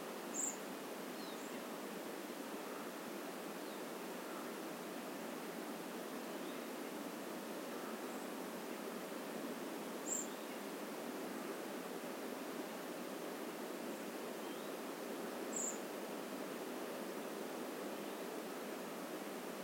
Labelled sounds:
Common Blackbird (Turdus merula)
- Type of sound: alarm call